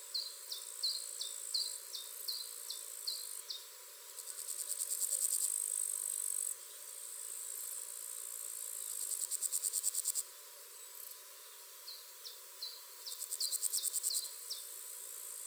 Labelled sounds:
Common Chiffchaff (Phylloscopus collybita)
- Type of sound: song